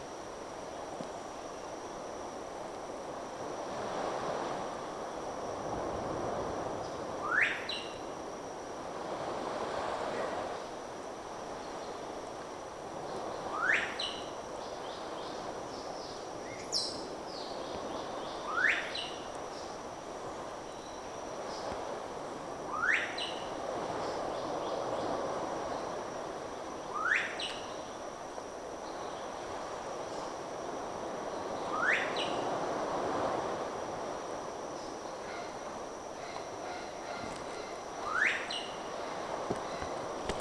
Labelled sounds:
Whistling Fruit Dove (Ptilinopus layardi)
- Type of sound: call